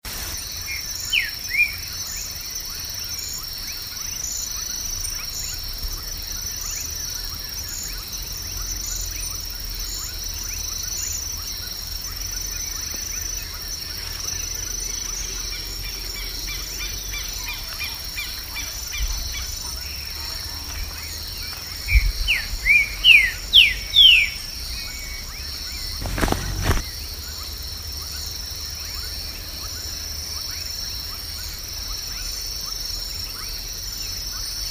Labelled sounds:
Green-winged Saltator (Saltator similis)
- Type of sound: song
- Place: Sargento Cabral, Chaco, Argentina
- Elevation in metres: 80
- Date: 2016-11-11 19:00
- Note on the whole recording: Singing from dense shrubs along a rural road flanked by agricultural fields, bird about 8m away. Amplified with Audacity